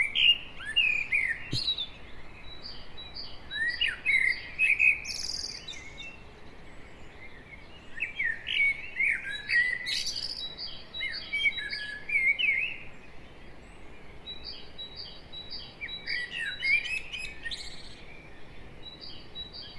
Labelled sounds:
Common Blackbird (Turdus merula)
- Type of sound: song